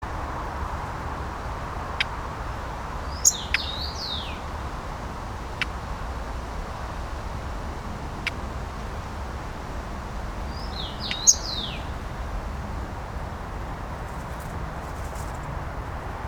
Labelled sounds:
Thrush Nightingale (Luscinia luscinia)
- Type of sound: calm-call
- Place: Botanicheskiy sad (near Cheboksary), Gorod Cheboksary, Chuvashia Republic, Russian Federation
- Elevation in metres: 180
- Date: 2019-06-26 09:00